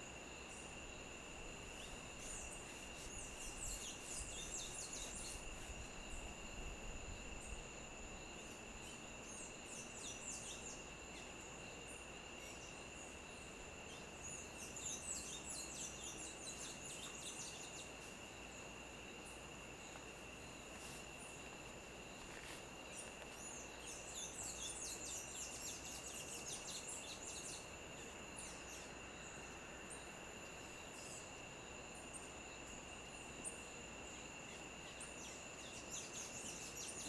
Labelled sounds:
Blue-grey Tanager (Thraupis episcopus)
- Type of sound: call